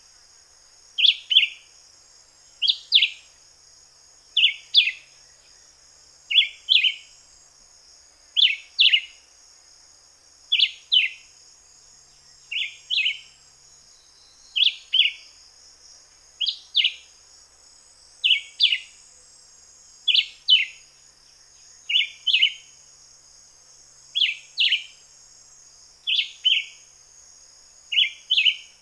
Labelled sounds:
Black-whiskered Vireo (Vireo altiloquus)
- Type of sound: song